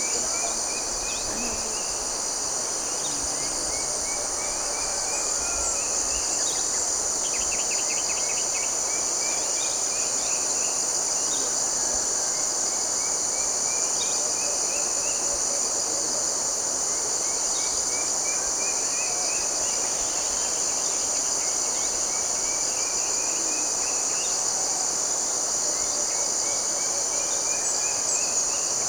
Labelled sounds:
Philippine Eagle (Pithecophaga jefferyi)
- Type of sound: call